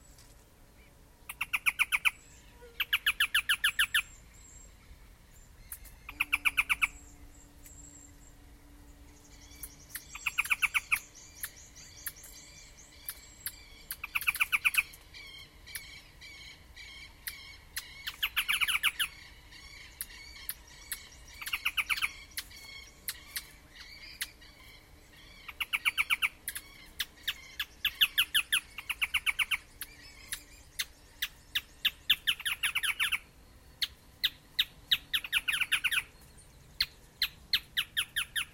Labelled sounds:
Ochre-flanked Tapaculo (Eugralla paradoxa)